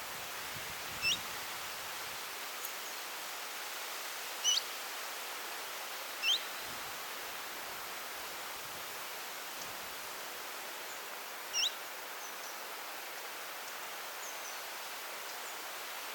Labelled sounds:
Willow Warbler (Phylloscopus trochilus)
- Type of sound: call